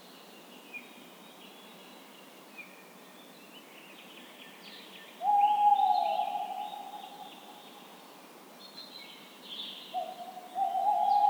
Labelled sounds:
Tawny Owl (Strix aluco)
- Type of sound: song